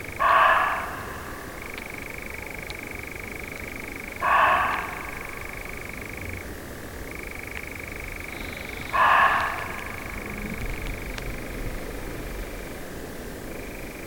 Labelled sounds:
European Nightjar (Caprimulgus europaeus)
- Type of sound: song